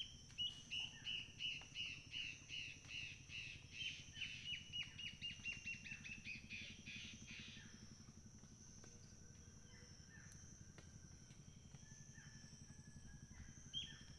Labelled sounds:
Yellow-browed Antbird (Hypocnemis hypoxantha)
- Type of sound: chur calls and song (duets)